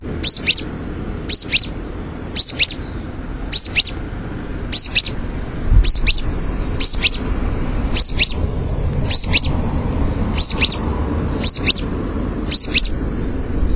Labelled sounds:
Pale-breasted Spinetail (Synallaxis albescens)
- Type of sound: song
- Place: Desembocadura del Arroyo San Antonio, Uruguay
- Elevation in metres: 10
- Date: 2014-08-12 11:00